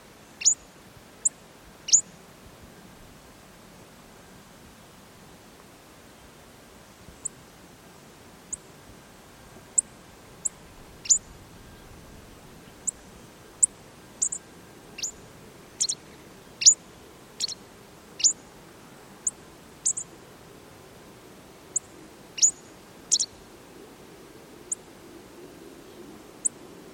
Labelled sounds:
Botteri's Sparrow (Peucaea botterii)
- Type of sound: call
- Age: adult
- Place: Arizona (near Oracle), Pinal County, Arizona, United States
- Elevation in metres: 1300
- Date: 2020-07-16 10:30
- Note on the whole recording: Oracle State Park is in a transition habitat between Oak Woodlands and Grasslands of the Chihuahuan Desert, THis sparrow was recorded in grasslands habitat